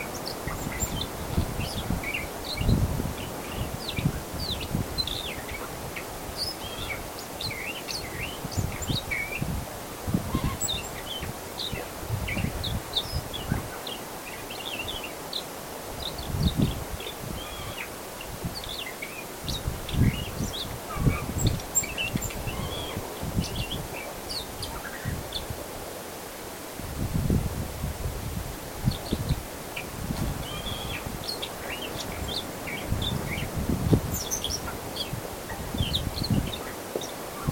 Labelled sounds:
White-crowned Wheatear (Oenanthe leucopyga)
- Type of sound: song